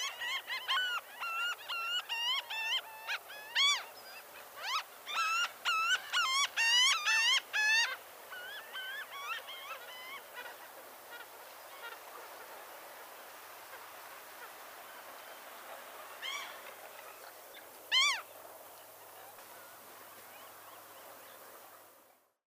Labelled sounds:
Franklin's Gull (Leucophaeus pipixcan)
- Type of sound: flight call